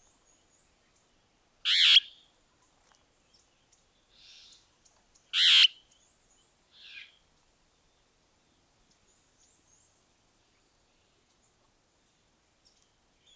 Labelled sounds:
Lesser Blue-eared Starling (Lamprotornis chloropterus)
- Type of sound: call